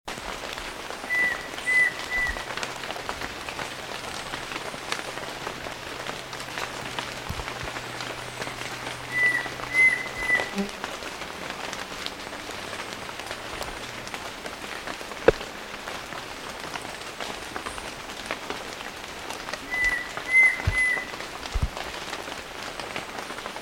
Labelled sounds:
White-bellied Antpitta (Grallaria hypoleuca)